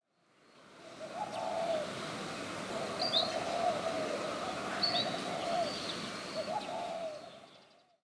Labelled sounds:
Eurasian Siskin (Spinus spinus)
- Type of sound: call, flight call
- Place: Tianlin Community, Shanghai, China
- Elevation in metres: 10
- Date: 2022-10-26 07:29